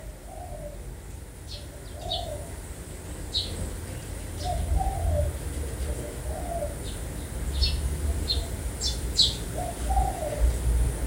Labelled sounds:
Spotted Dove (Spilopelia chinensis)
- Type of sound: song
- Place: Stapok area of Batu Kawa, Bahagian Kuching, Sarawak, Malaysia
- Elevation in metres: 20
- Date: 2018-11-22 14:37
- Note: Bird was foraging along with a group of Eurasian tree sparrows. Later a few mynas joined them as well